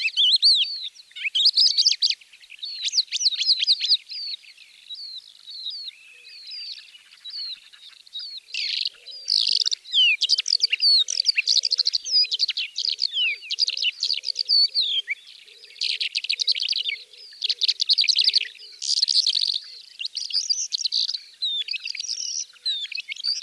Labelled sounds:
Calandra Lark (Melanocorypha calandra)
- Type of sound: song